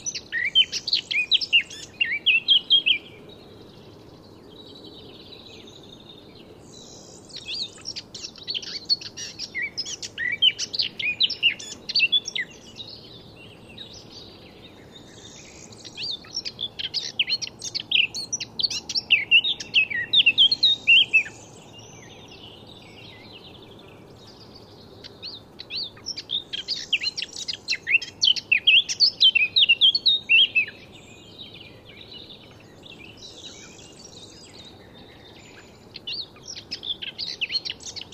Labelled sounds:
Eurasian Blackcap (Sylvia atricapilla)
- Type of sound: song